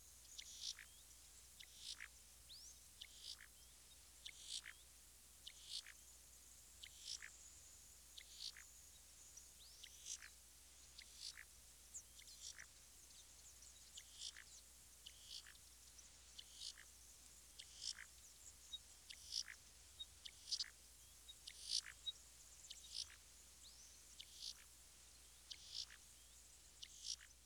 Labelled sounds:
Croaking Cisticola (Cisticola natalensis)
- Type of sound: song